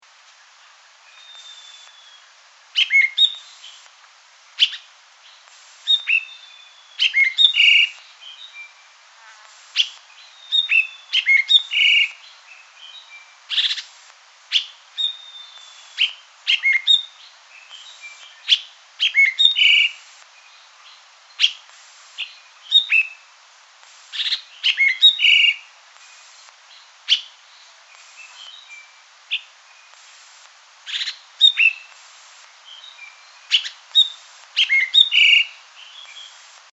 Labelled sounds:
Chestnut Bulbul (Hemixos castanonotus)
- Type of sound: song
- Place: Tam Dao, Vietnam